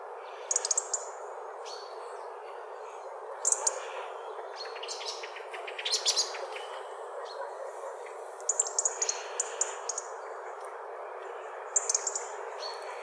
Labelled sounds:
European Robin (Erithacus rubecula)
- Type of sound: call
- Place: Bobingen / Schwettinger -in Bayern, Germany
- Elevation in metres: 516
- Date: 2018-10-15